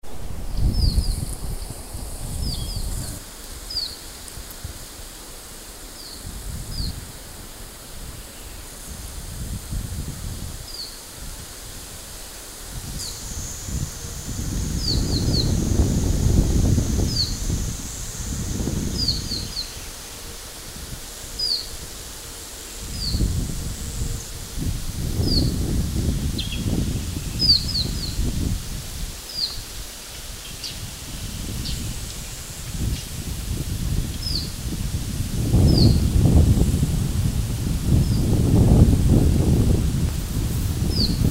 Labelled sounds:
White-crowned Cliff Chat (Thamnolaea coronata)
- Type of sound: call
- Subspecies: coronata
- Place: Shai Hills Resource Reserve, Ghana
- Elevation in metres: 200
- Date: 2010-03-01
- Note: A group of four whistling to each other in Shai Hills, hence the wind noise